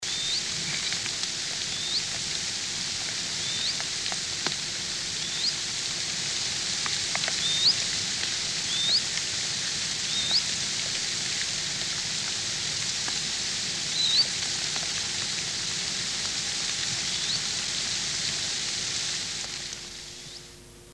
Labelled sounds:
Scribble-tailed Canastero (Asthenes maculicauda)
- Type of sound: call
- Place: Puno: Cuyocuyo, Peru
- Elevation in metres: 3850
- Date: 1983-12-22